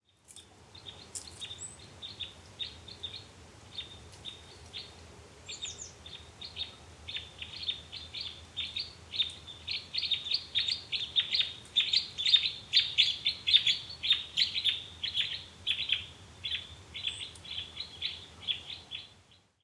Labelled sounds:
Parrot Crossbill (Loxia pytyopsittacus)
- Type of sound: flight call
- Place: Norum, Robertsfors Ö, Robertsfors Municipality, Västerbottens län, Sweden
- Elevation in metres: 0
- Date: 2023-10-21 15:00